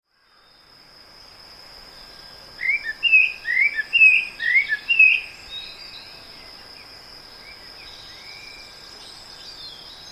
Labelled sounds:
Common Blackbird (Turdus merula)
- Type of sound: song
- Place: Sisalde, Ames, A Coruña, Galicia, Spain
- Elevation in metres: 30
- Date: 2021-04-25 15:30